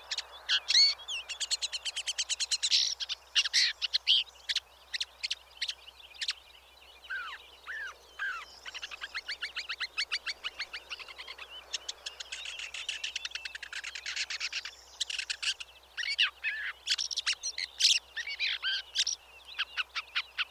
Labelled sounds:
Woodchat Shrike (Lanius senator)
- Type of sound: song